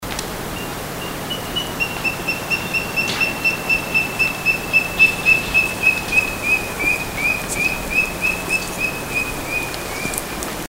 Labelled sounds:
Indian Stone-curlew (Burhinus indicus)
- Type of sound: song
- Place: Dhikala Forest Rest House, Jim Corbett National Park, Uttaranchal, India
- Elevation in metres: 380
- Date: 2011-03-05 06:30